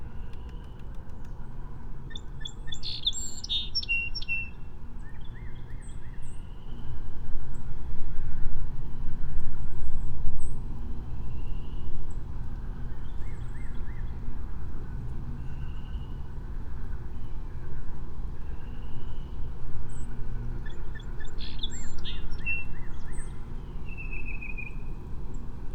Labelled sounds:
Song Sparrow (Melospiza melodia)
- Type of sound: song
- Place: Sparowfoot Park (near Clinton), Henry County, Missouri, United States
- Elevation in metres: 220
- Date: 2023-03-25 12:30